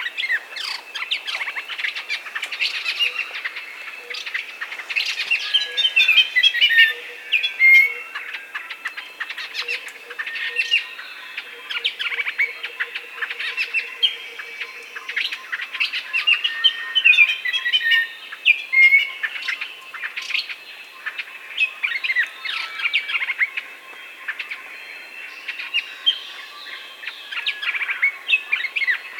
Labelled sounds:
Mountain Illadopsis (Illadopsis pyrrhoptera)
- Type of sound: song